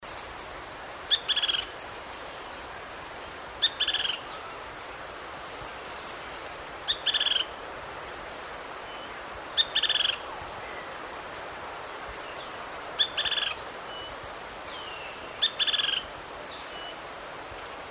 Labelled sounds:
Dark-breasted Spinetail (Synallaxis albigularis)
- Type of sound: song
- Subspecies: albigularis
- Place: Pachicutza, El Pangui, Zamora Chinchipe, Ecuador
- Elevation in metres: 1500
- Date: 2013-04-06 09:30